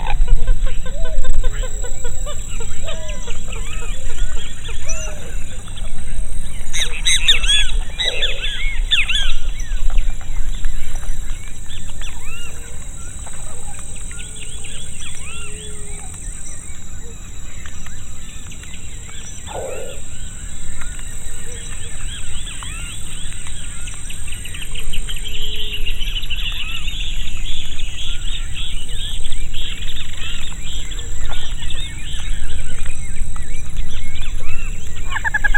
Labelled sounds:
Striated Heron (Butorides striata)
- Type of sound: song